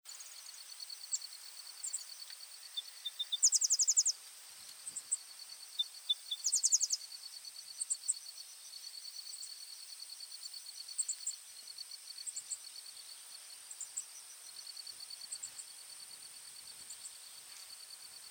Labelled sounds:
Rufous-winged Sparrow (Peucaea carpalis)
- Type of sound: call, song
- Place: San Bernardino National Wildlife Refuge, Cochise County, Arizona, United States
- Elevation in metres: 1100
- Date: 2010-07-17 09:14